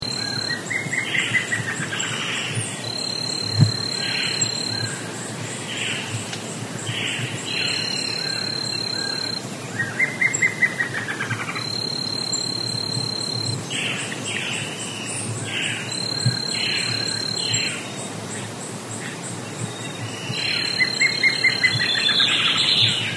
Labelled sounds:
Plain Antvireo (Dysithamnus mentalis)
- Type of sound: song
- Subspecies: tavarae
- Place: Old rd Cochabamba - V. Tunari, Camp 4; Carrasco NP, Cochabamba, Bolivia
- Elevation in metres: 1000
- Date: 1996-01-09 7:13
- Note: At 1150 m